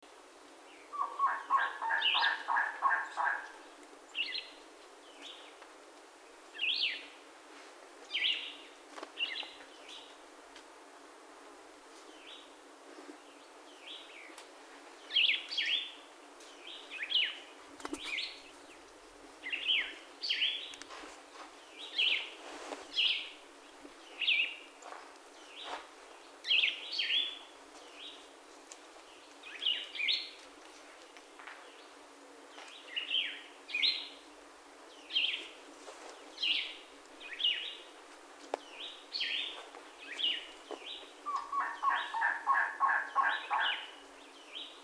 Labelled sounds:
Elegant Trogon (Trogon elegans)
- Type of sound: song
- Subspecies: canescens
- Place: Madera Canyon, Continental, AZ, United States
- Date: 2009-05-07